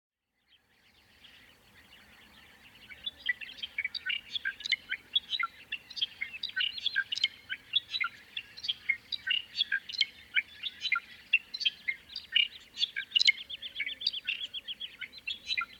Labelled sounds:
Brown Songlark (Cincloramphus cruralis)
- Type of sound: song
- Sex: male
- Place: White Cliffs, Central Darling Shire Council, New South Wales, Australia
- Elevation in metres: 160
- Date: 2020-08-24 15:00